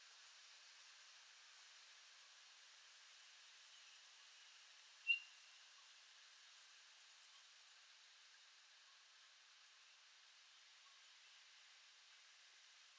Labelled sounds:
Townsend's Solitaire (Myadestes townsendi)